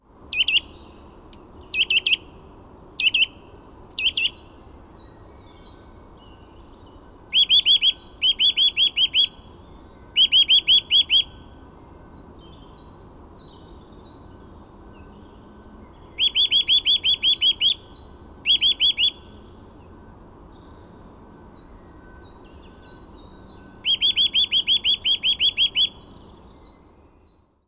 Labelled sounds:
Eurasian Nuthatch (Sitta europaea)
- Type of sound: call, song
- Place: Haldon Forest, Devon, United Kingdom
- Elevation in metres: 252